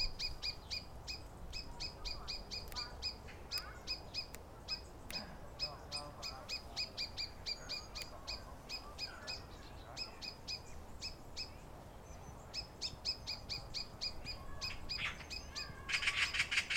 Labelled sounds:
Chinese Nuthatch (Sitta villosa)
- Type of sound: alarm call